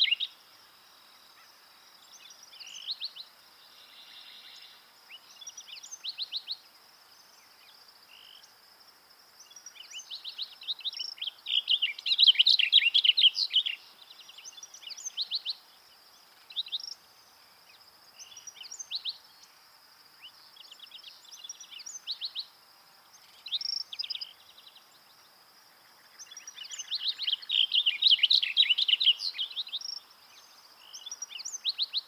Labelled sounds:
Blue Grosbeak (Passerina caerulea)
- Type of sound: song